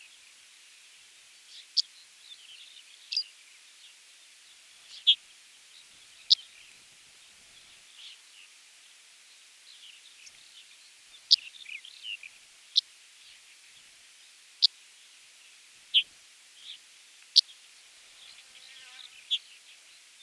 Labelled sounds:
Red-headed Bunting (Emberiza bruniceps)
- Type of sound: call